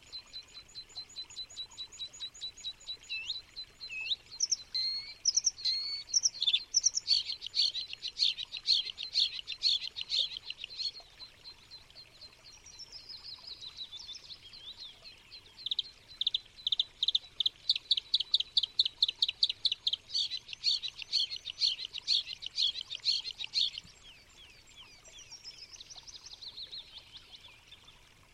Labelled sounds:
Bluethroat (Luscinia svecica)
- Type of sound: song